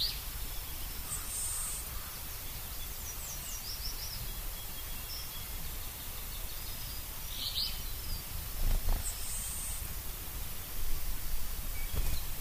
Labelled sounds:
Alder Flycatcher (Empidonax alnorum)
- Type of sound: song